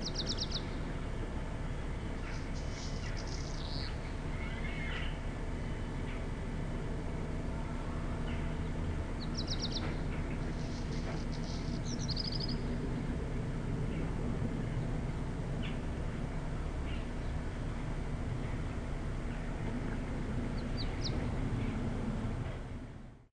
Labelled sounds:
Black Redstart (Phoenicurus ochruros)
- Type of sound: song